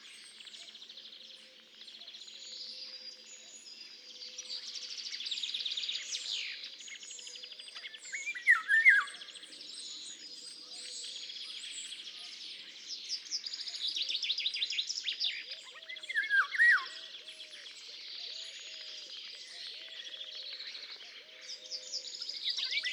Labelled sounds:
Eurasian Golden Oriole (Oriolus oriolus)
- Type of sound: song